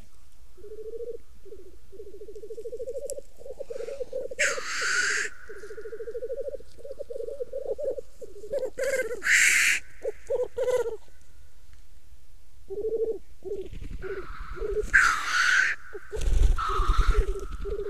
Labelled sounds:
Black Grouse (Lyrurus tetrix)
- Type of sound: song